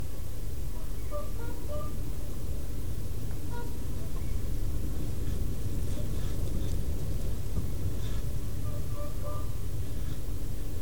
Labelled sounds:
Whooper Swan (Cygnus cygnus)
- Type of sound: flight call, nocturnal flight call
- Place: Great Britain (near Hunmanby), North Yorkshire, England, United Kingdom
- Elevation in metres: 60
- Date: 2020-10-24 01:00